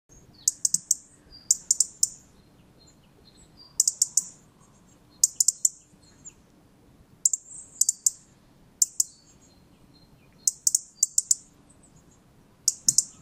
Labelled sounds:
European Robin (Erithacus rubecula)
- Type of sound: call
- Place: Dahme-Spreewald (near Heidesee), Brandenburg, Germany
- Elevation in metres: 40
- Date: 2018-01-19 09:35